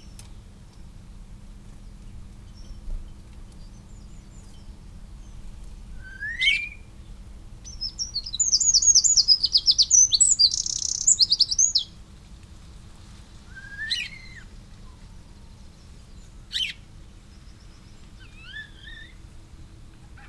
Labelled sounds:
Common Starling (Sturnus vulgaris)